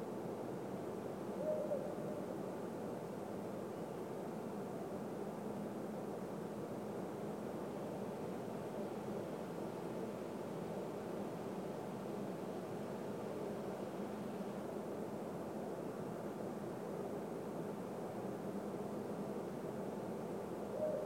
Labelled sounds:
Himalayan Owl (Strix nivicolum)
- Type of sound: song